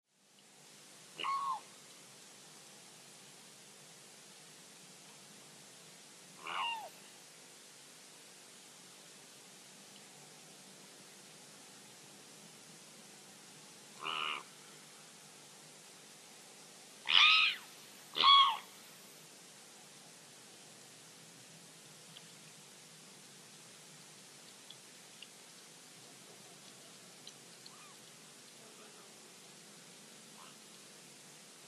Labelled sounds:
Mute Swan (Cygnus olor)
- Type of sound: call
- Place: Metsküla rand, Lääneranna vald, Lääne maakond, Estonia
- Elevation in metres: 0
- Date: 2017-12-16 19:46
- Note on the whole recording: Unusual intense calling. Perhaps in response to the Golden Jackal (Canis aureus) walking on the shore. Recorded from webcam Metsküla, Lihula vald, Laane, Estonia